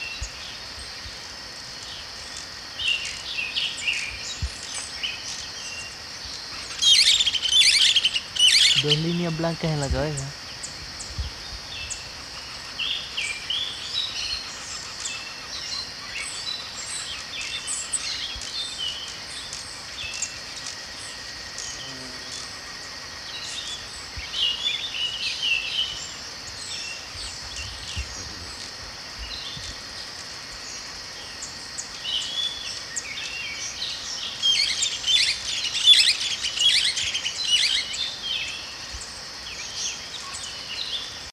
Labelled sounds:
Boat-billed Flycatcher (Megarynchus pitangua)
- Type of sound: call